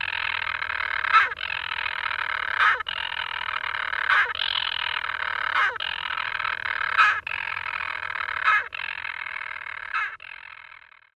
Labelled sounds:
European Storm Petrel (Hydrobates pelagicus)
- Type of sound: song